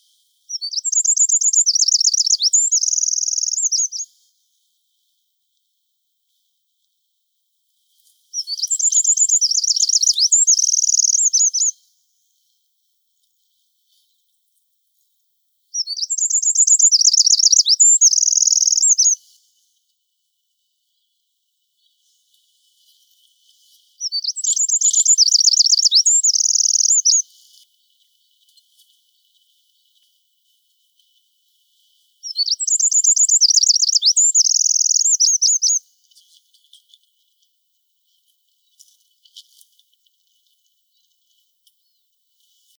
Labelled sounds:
Eurasian Wren (Troglodytes troglodytes)
- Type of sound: song